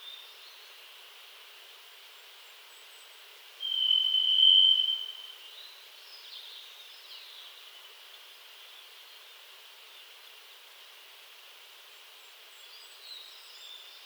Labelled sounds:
Varied Thrush (Ixoreus naevius)
- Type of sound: song